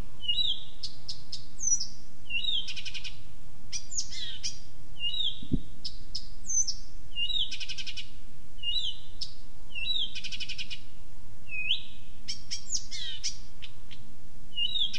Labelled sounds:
Blyth's Reed Warbler (Acrocephalus dumetorum)
- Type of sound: song